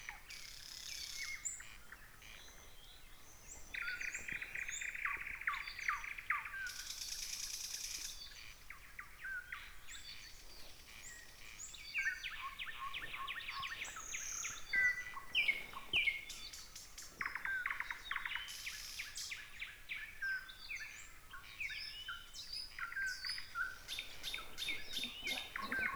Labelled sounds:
Thrush Nightingale (Luscinia luscinia)
- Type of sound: song